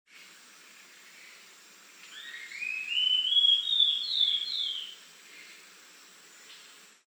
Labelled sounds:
Olivaceous Woodcreeper (Sittasomus griseicapillus)
- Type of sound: song
- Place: ARCC, Madre de Dios, Peru
- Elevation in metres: 240
- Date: 2013-02-24 08:57